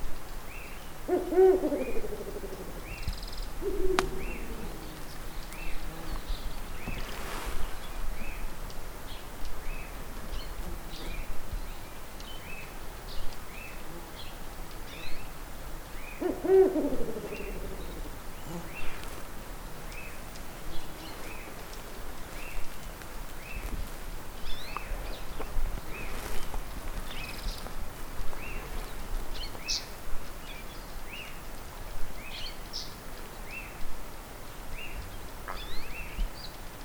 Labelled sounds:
Lesser Horned Owl (Bubo magellanicus)
- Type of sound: song